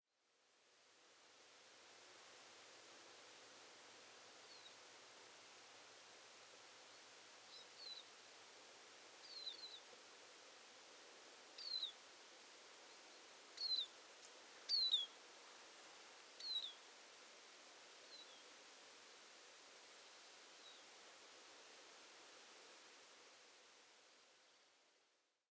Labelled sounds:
Eurasian Siskin (Spinus spinus)
- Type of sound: flight call
- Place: Landsort, Nynäshamn Municipality, Stockholms län, Sweden
- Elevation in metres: 10
- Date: 2022-10-21 10:00